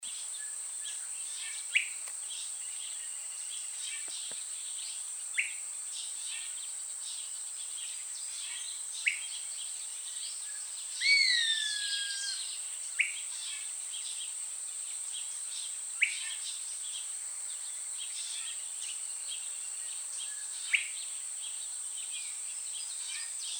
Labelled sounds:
Brown-crested Flycatcher (Myiarchus tyrannulus)
- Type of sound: call
- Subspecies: magister
- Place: United States San Bernardino National Wildlife Refuge, Cochise County, Arizona, United States
- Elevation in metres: 1100
- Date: 2012-07-23 09:38